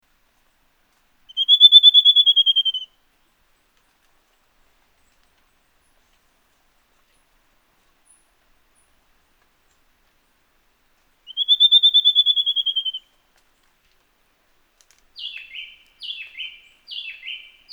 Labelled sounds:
Slaty-crowned Antpitta (Grallaricula nana)
- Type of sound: song
- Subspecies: nana
- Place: Guacamayos Ridge, Napo, Ecuador
- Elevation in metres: 2100
- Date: 2012-01-24 16:00
- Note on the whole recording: song in response to playback from an individual low in very dense bamboo